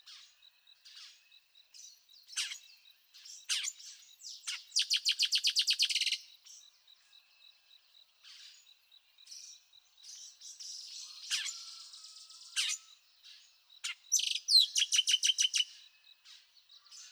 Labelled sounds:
White-throated Towhee (Melozone albicollis)
- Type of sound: dawn song